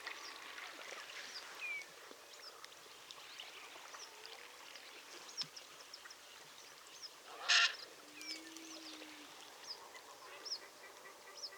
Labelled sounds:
Western Yellow Wagtail (Motacilla flava)
- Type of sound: flight call
- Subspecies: leucocephala
- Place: Durgun, Khovd, Mongolia
- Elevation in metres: 1200
- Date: 2022-09-03 09:00